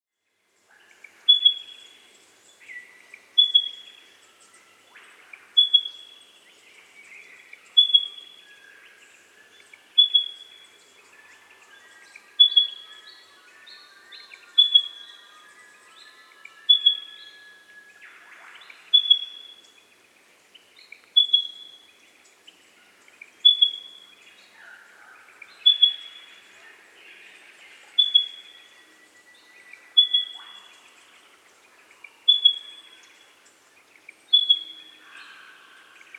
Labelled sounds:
Spotted Pardalote (Pardalotus punctatus)
- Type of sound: song
- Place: Mummel Gulf National Park, New South Wales, Australia
- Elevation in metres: 1200
- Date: 2020-06-25 07:30